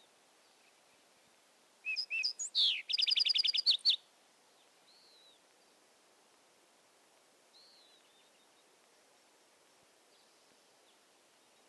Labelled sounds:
Lark Sparrow (Chondestes grammacus)
- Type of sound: song